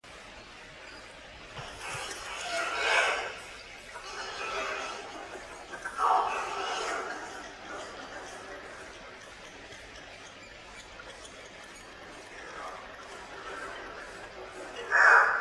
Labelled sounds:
Oilbird (Steatornis caripensis)
- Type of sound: call
- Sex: female, male
- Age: juvenile
- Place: Cueva del guácharo, Parque Nacional Carrasco, Cochabamba Department, Bolivia
- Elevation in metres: 900
- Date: 2004-10-17 09:00
- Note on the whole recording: Different call types recorded near the entrance to the oilbird´s cave. Number of birds recorded unknown